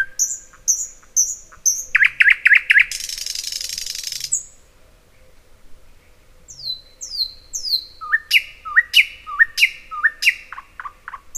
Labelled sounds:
Thrush Nightingale (Luscinia luscinia)
- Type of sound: song